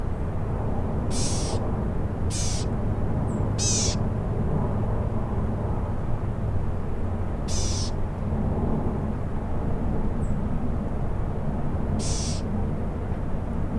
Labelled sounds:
Black-tailed Gnatcatcher (Polioptila melanura)
- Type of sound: call
- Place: Las Vegas Wash, Las Vegas, Nevada, United States
- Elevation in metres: 250
- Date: 2007-09-28 06:00